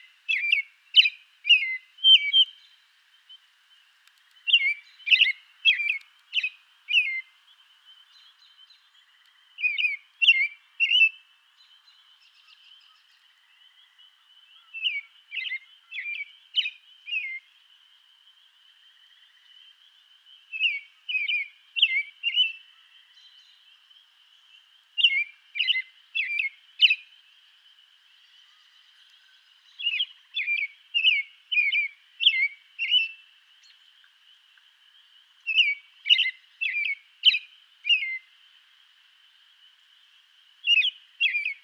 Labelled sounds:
American Robin (Turdus migratorius)
- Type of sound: call